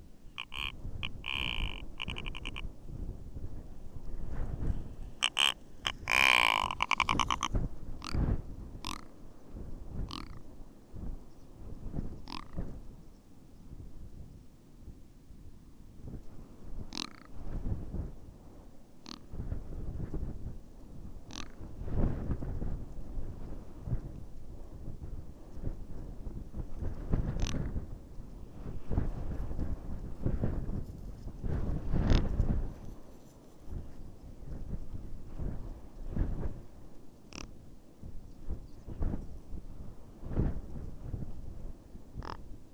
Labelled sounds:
Rock Ptarmigan (Lagopus muta)
- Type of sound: call
- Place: Canyon, Yukon, Canada
- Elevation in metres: 1700
- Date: 2021-06-21 07:00